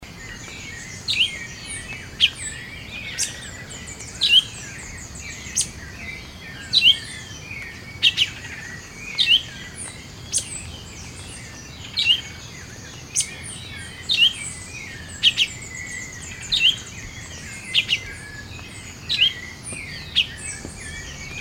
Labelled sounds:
Lemon-rumped Tanager (Ramphocelus icteronotus)
- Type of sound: dawn song
- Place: Pichincha: Mindo, Ecuador
- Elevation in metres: 1270
- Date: 2023-10-29 05:53
- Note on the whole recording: Gardens in village surrounded by humid forest